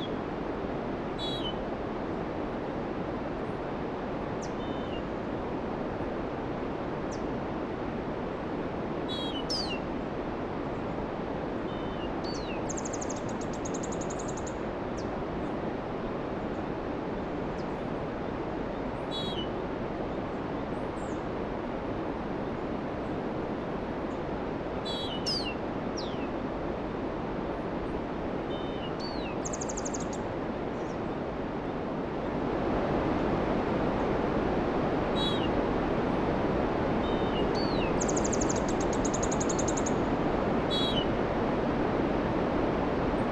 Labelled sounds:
Black-and-white Seedeater (Sporophila luctuosa)
- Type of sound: duet